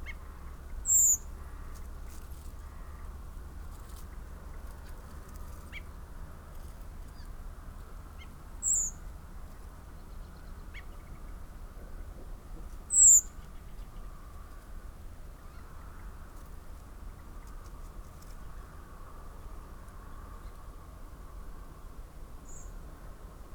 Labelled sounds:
Redwing (Turdus iliacus)
- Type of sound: call